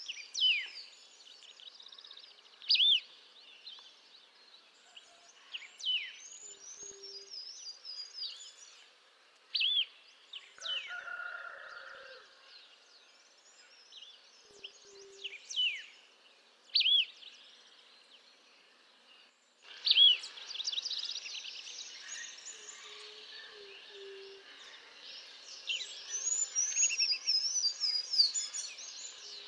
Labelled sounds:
Small-billed Elaenia (Elaenia parvirostris)